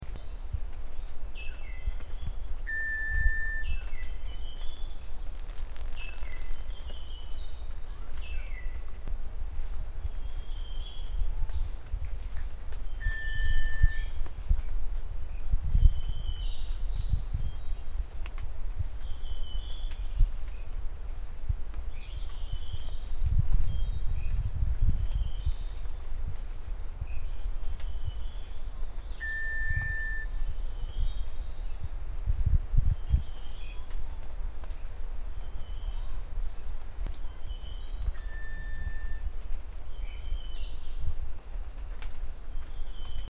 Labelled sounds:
Black Solitaire (Entomodestes coracinus)
- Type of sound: song?
- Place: Near El Cairo, Choco, Colombia
- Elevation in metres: 2000
- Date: 2008-02-15 12:30
- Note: Great bird! A very mechanical sound, bird seen singing though!Okey, I noted three different vocalisations. This is one of them. I copy-pasted here, to get a decent amount of this particular call